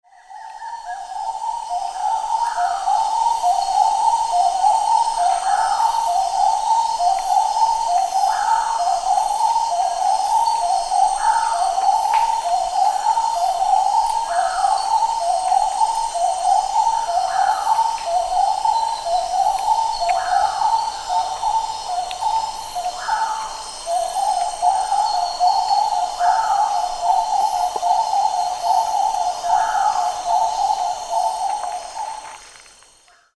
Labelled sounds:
Starred Wood Quail (Odontophorus stellatus)
- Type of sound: canto
- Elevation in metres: 90
- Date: 2018-07-04 19:15